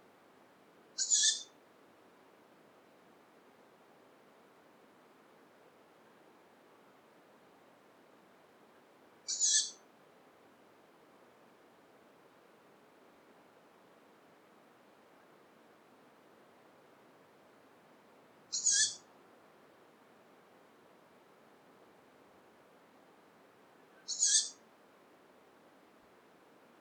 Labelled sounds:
Tawny Owl (Strix aluco)
- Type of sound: begging call